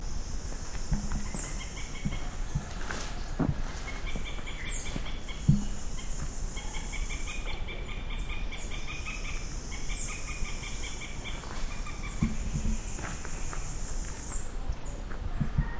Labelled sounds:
White-chinned Thrush (Turdus aurantius)
- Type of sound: alarm call, call
- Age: adult
- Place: Padhouse, Mulleth Hall, Portland Parish, Jamaica
- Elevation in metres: 1000
- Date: 2023-01-25 06:50
- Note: Sounds like an agitated call or perhaps an alarm call